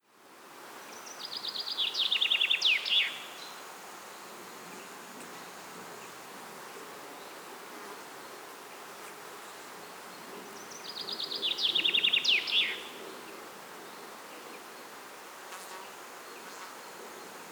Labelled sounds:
Common Chaffinch (Fringilla coelebs)
- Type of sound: song
- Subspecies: coelebs
- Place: Saint-Julien-en-Beauchêne, Hautes-Alpes, Provence-Alpes-Côte d'Azur, France
- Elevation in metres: 1400
- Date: 2015-07-17 20:00
- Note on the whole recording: Also Tettigonia cantans bushcricket in the background. High-pass filter (1500Hz, 6dB)